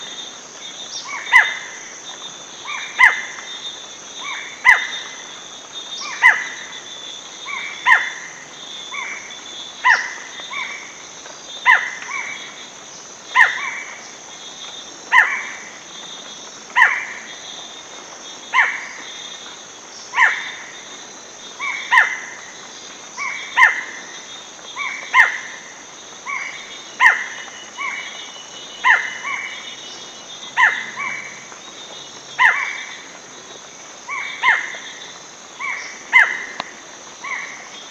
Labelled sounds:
Plumbeous Forest Falcon (Micrastur plumbeus)
- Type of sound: Call
- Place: La Union Road, 6.5 km NW of Alto Tambo, Esmeraldas, Ecuador
- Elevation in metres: 680
- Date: 2012-09-05 17:10